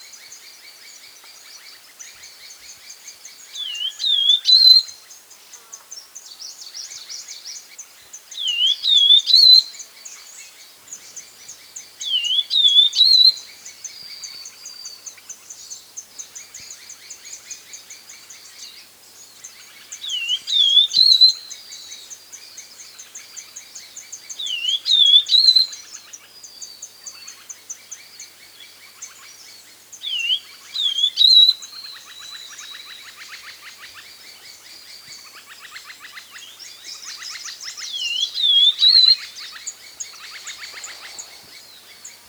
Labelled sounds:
Bar-throated Minla (Actinodura strigula)
- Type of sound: song